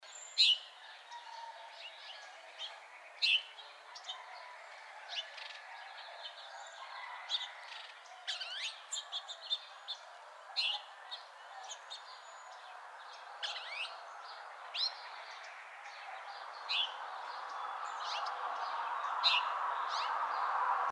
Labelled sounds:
Hooded Oriole (Icterus cucullatus)
- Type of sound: call
- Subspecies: trochiloides
- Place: Santiago, Baja California Sur, Mexico
- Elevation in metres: 110
- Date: 2019-02-23 07:09